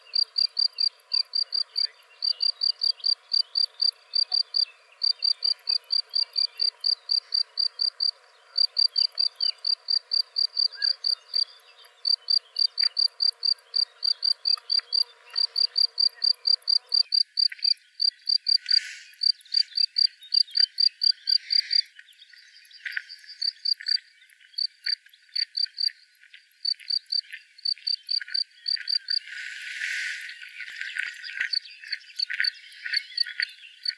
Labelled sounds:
Field Cricket (Gryllus campestris)
- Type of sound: song